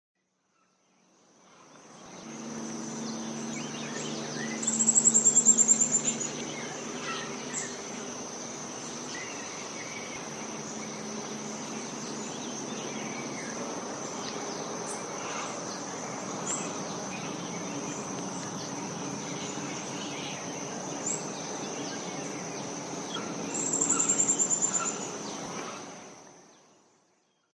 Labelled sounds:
Olivaceous Piculet (Picumnus olivaceus)
- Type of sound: call, song
- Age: adult
- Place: Sendero La Naturaleza - Parque Nacional Azul Meambar, Honduras
- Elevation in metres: 800
- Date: 2023-06-07 07:30